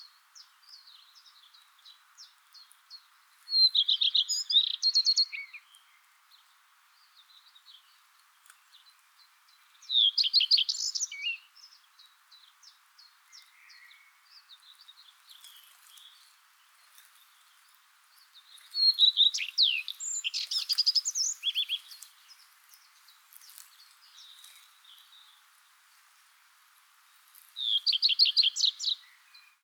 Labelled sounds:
Common Redstart (Phoenicurus phoenicurus)
- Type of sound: song